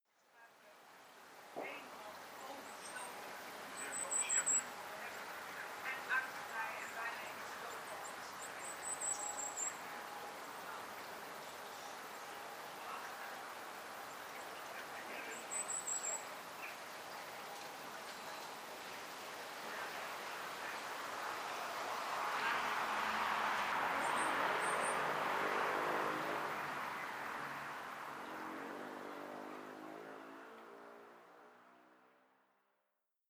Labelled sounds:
Common Firecrest (Regulus ignicapilla)
- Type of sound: call
- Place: Ten Boer, Ten Boer, Groningen, Netherlands
- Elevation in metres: 0
- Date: 2016-11-06 08:32
- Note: Firecrest... Preceding this call you hear a Goldcrest